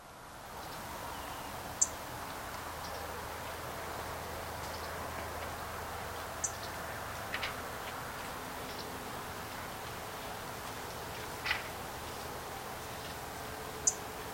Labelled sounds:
Orange-crowned Warbler (Leiothlypis celata)
- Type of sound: call
- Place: Cut Bank, Glacier County, Montana, United States
- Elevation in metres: 1100
- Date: 2017-09-29 11:30